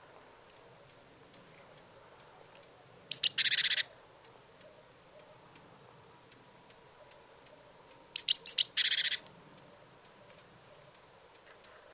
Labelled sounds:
Great Tit (Parus major)
- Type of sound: call